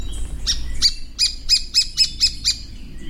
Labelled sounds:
Uniform Treehunter (Thripadectes ignobilis)
- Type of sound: song
- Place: Mashpi Reserve turnoff, 9km past La Delicia, Pichincha, Ecuador
- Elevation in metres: 800
- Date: 2009-12-14